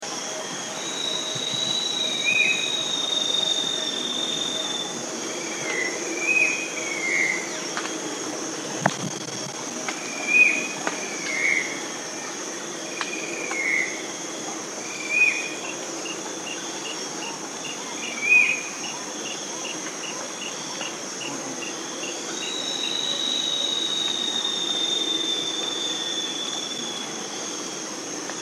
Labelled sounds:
Chestnut-winged Foliage-gleaner (Dendroma erythroptera)
- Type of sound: Song
- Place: Tuichi-Hondo, 30 km se of Chalalan; Madidi NP, La Paz, Bolivia
- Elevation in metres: 350
- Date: 2001-02-25 6:23